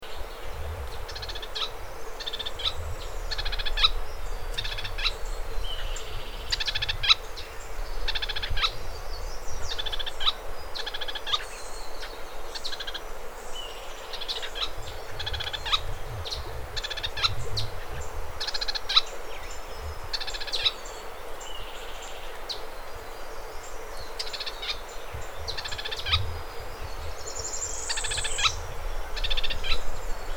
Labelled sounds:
Rufous-capped Spinetail (Synallaxis ruficapilla)
- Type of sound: song
- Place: Forestal Belga (Cruce Caballero), San Pedro, Misiones, Argentina
- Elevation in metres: 420
- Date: 2019-10-10 09:00
- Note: BLL513-47 "AVES ARGENTINAS/AOP Inventario Fauna"